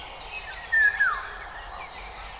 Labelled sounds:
Eurasian Golden Oriole (Oriolus oriolus)
- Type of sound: song
- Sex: male
- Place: Varaville, Calvados, Normandie, France
- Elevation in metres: 10
- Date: 2021-05-02 09:00